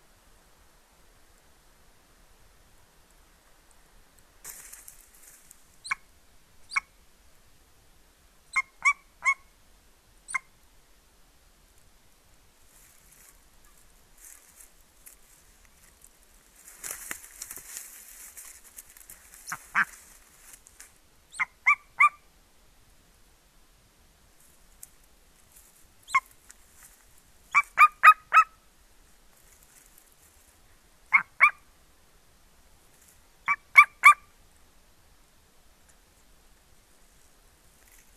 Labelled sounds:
Golden Eagle (Aquila chrysaetos)
- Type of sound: call